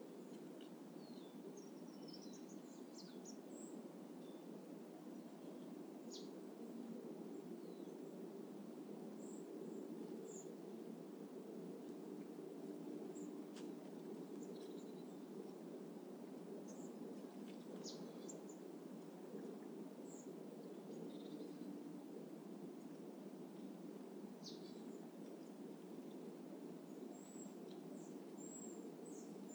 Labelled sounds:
Marsh Tit (Poecile palustris)